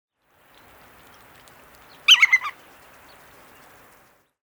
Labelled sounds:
Willet (Tringa semipalmata)
- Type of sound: flight call
- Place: Tijuana Slough NWR, trail from south end of 5th street, Imperial Beach, California, United States
- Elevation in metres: 0
- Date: 2021-03-17 09:23
- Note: one flew by